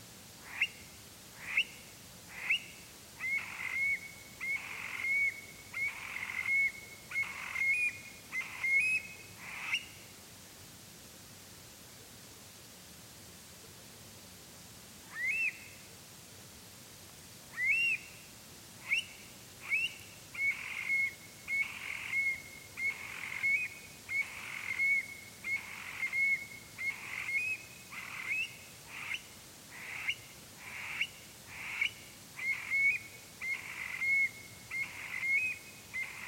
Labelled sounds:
Eurasian Stone-curlew (Burhinus oedicnemus)